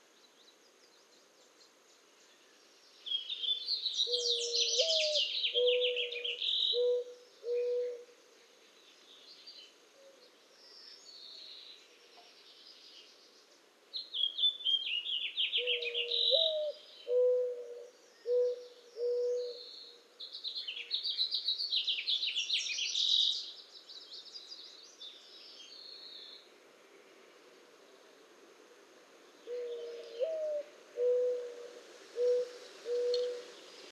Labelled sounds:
Mourning Dove (Zenaida macroura)
- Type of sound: song